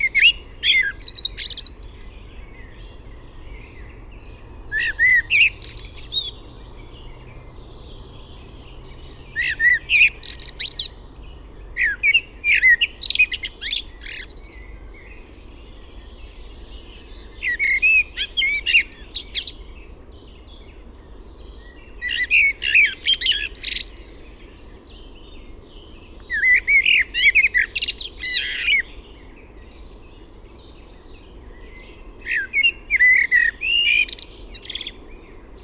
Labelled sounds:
Common Blackbird (Turdus merula)
- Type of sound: song